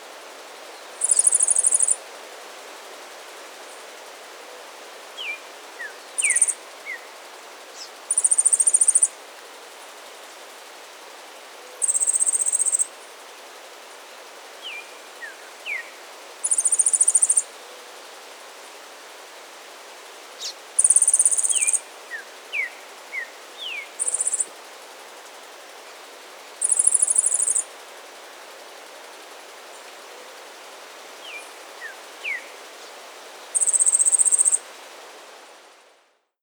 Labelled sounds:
Yellow-faced Grassquit (Tiaris olivaceus)
- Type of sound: song
- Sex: male
- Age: adult
- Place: Ukuku Rural Lodge, Juntas, Ibague, Tolima, Colombia @ (4.5585, -75.3275), Colombia
- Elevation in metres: 1900
- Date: 2020-02-14 17:00